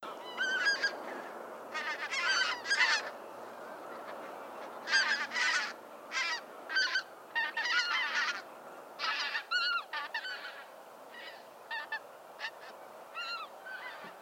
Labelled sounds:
Greater White-fronted Goose (Anser albifrons)
- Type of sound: flight call
- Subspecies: albifrons
- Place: Oudewater, Oudewater, Utrecht, Netherlands
- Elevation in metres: 0
- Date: 2019-12-21 10:30
- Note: Small flock flying over